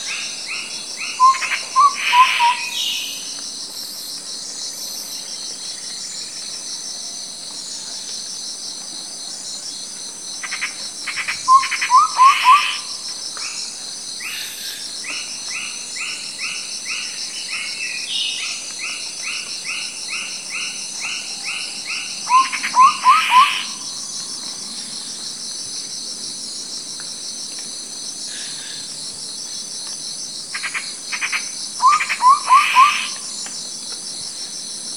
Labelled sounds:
Fluffy-backed Tit-Babbler (Macronus ptilosus)
- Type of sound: song
- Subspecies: ptilosus
- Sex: female, male
- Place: Johor, Panti Forest Reserve, Malaysia
- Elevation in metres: 30
- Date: 2019-10-10 06:50
- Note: in roadside scrub at the forest edge; same birds as in XC505503